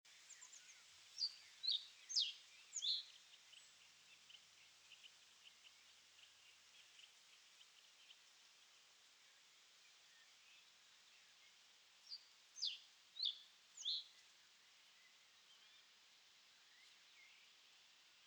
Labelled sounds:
Common Reed Bunting (Emberiza schoeniclus)
- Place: Saalekreis (near Braunsbedra), Saxony-Anhalt, Germany
- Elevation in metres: 100
- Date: 2022-06-18 18:00
- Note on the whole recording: Original Recording, just a little HighPass EQ at about 120 Hz; Bird heard in a tree next to an old open pit with water in it; Sunny warm weather